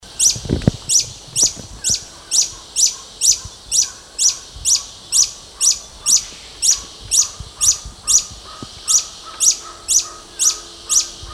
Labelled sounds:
Long-billed Hermit (Phaethornis longirostris)
- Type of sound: song
- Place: La Selva Biological Station, Sarapiqui, Heredia, Costa Rica
- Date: 2010-05-28 7:40